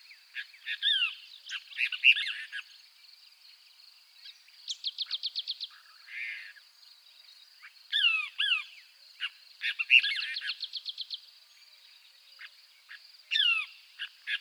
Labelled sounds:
Cassin's Kingbird (Tyrannus vociferans)
- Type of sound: dawn song